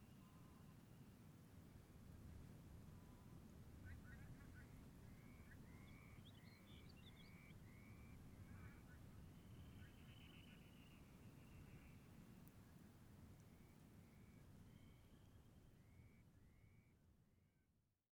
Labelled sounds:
Pink-footed Goose (Anser brachyrhynchus)